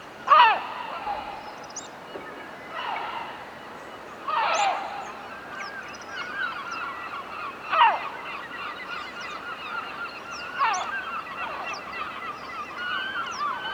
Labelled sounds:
European Herring Gull (Larus argentatus)
- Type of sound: nocturnal flight call